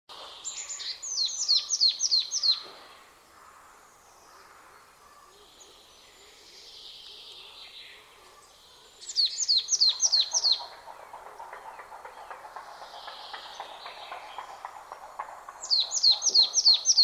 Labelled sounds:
Marsh Tit (Poecile palustris)
- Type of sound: song
- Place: Mörkö, Södermanland, Sweden
- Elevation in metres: 0
- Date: 2016-03-28 00:00